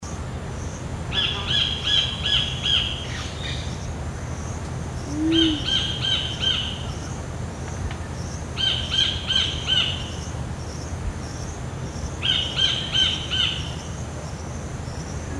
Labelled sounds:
Melanesian Kingfisher (Todiramphus tristrami)
- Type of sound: song
- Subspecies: alberti
- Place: 2 km N Gizo, Ghizo, Western Province, Solomon Islands
- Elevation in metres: 43
- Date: 2006-12-18 14:35
- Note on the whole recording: Id? Not seen. Tape ref. A 252-260